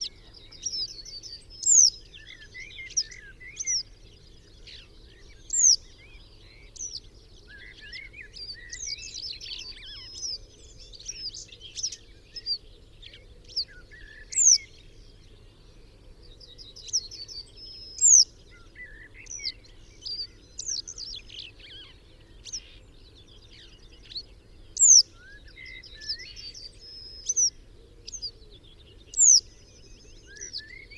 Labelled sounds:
Western Yellow Wagtail (Motacilla flava)
- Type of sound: call, flight call, song
- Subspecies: flavissima
- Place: Ryedale District (near Helperthorpe), North Yorkshire, England, United Kingdom
- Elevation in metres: 80
- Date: 2019-05-14 05:35
- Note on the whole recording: Yellow wagtail song ... call ... not filtered ... parabolic on tripod ... background noise